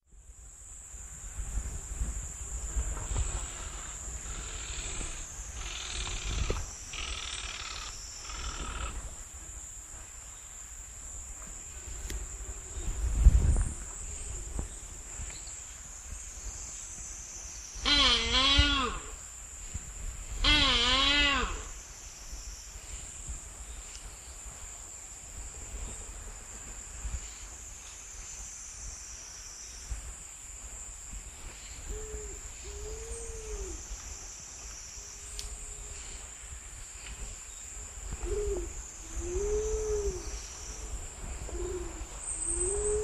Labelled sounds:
Japanese Wood Pigeon (Columba janthina)
- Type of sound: call, flight call
- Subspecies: janthina
- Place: Kinsakubaru, Amami-Oshima, Kagoshima Prefecture, Japan
- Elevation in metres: 320
- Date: 2014-08-29 08:00